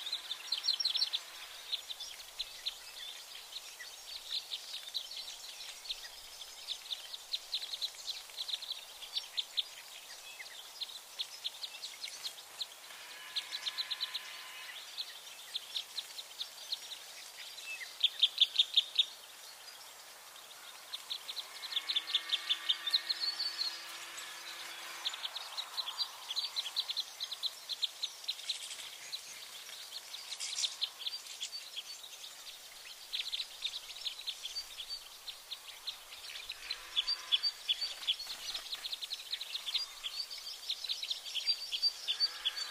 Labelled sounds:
Red Crossbill (Loxia curvirostra)